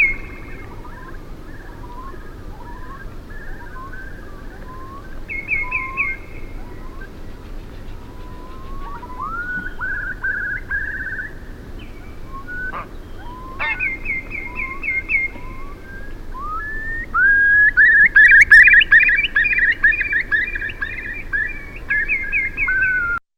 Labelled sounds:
Common Greenshank (Tringa nebularia)
- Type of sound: call